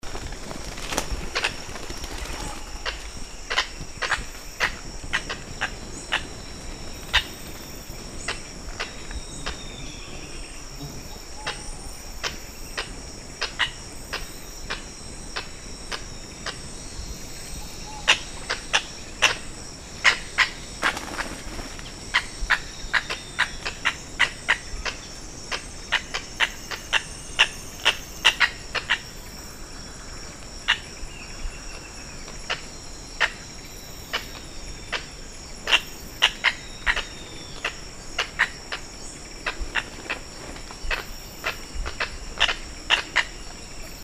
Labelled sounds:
Red-necked Aracari (Pteroglossus bitorquatus)
- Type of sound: call
- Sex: female, male
- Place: Itaituba, Para, Brazil
- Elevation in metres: 110
- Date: 2013-02-01 07:30